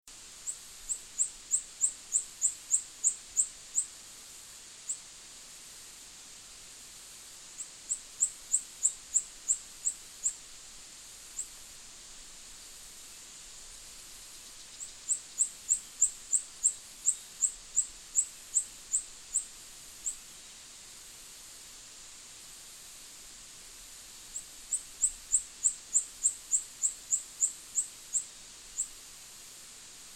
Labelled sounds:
Geoffroy's Daggerbill (Schistes geoffroyi)
- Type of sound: song
- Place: Cock-of-the-Rock Lodge, San Pedro, Pilcopata Road, Dpto. Cusco, Peru
- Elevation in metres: 1470
- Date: 2011-11-04 17:40